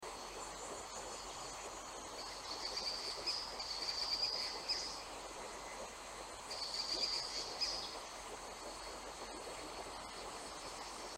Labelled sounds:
Whiskered Treeswift (Hemiprocne comata)
- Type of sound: call
- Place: Hala Bala WLS, Waeng, Narathiwat, Thailand
- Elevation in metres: 140
- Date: 2018-07-28 09:09